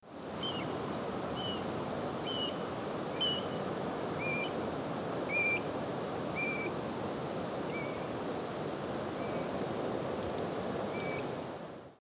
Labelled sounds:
European Golden Plover (Pluvialis apricaria)
- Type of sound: nocturnal flight call
- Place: Göksu deltası, Silifke, Mersin, Turkey
- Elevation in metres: 0
- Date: 2020-12-21 21:00